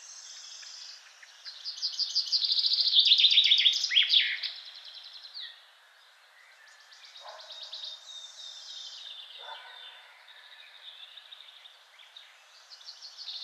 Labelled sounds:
Common Chaffinch (Fringilla coelebs)
- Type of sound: song